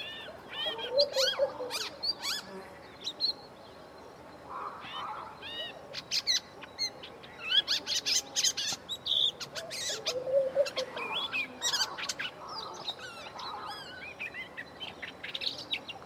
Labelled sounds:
Icterine Warbler (Hippolais icterina)
- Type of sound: song